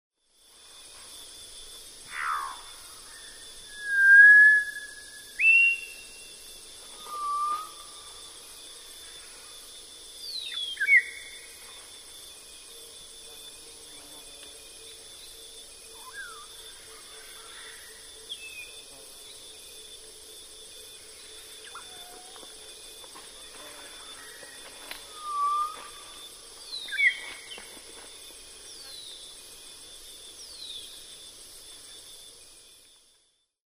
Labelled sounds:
Grey Parrot (Psittacus erithacus)
- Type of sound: call
- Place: Bobiri Butterfly Reserve, Ghana
- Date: 2022-03-12 18:00